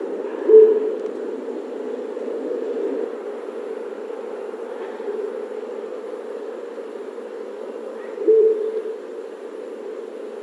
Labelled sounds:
Spotted Wood Owl (Strix seloputo)
- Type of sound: call
- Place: Singapore
- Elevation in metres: 20
- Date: 2022-09-07 20:32